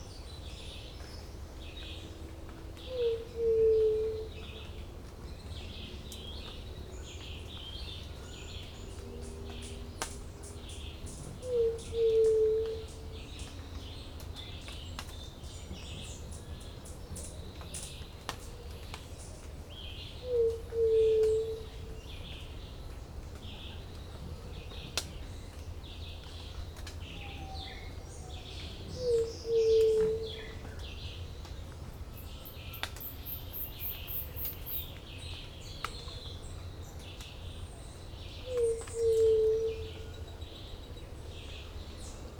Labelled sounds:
White-tipped Dove (Leptotila verreauxi)
- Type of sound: call
- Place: Joinville, Santa Catarina, Brazil
- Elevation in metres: 50
- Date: 2016-11-21 06:47